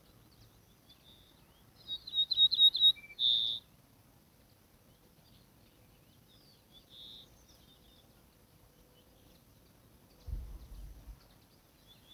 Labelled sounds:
Ortolan Bunting (Emberiza hortulana)
- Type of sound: song
- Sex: male
- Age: adult
- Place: Souto (near Soito), Sabugal, Guarda, Portugal
- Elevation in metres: 1100
- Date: 2022-05-10 10:30